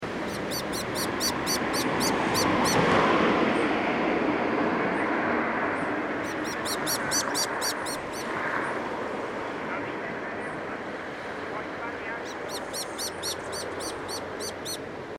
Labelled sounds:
Barbados Bullfinch (Loxigilla barbadensis)
- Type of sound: call
- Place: Durants, Saint James, Barbados
- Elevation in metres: 20
- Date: 2019-08-31 09:00
- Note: perhaps begging calls from juveniles